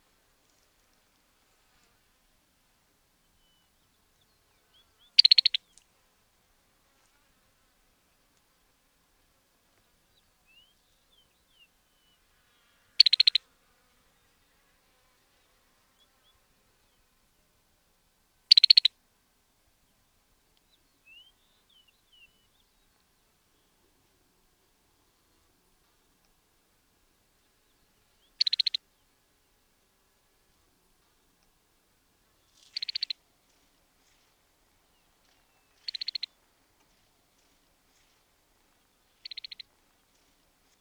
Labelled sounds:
Smith's Longspur (Calcarius pictus)
- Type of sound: call